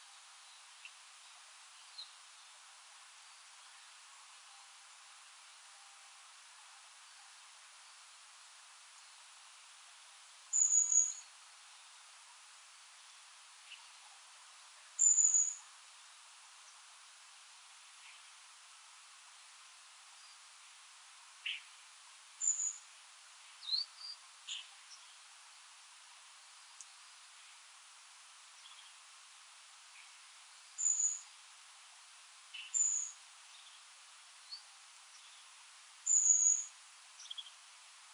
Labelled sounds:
Long-tailed Tit (Aegithalos caudatus)
- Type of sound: call